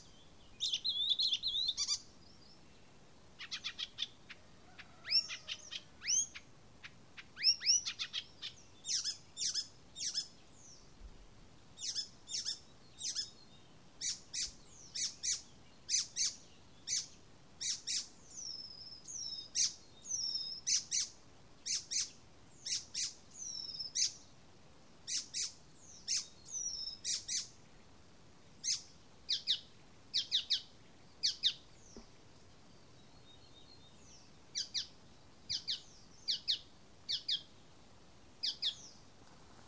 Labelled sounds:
Icterine Warbler (Hippolais icterina)
- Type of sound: song